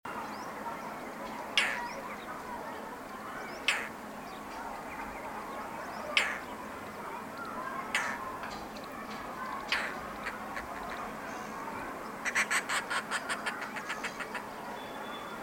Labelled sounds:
Indian Roller (Coracias benghalensis)
- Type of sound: call
- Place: liliya amreli gujarat india, India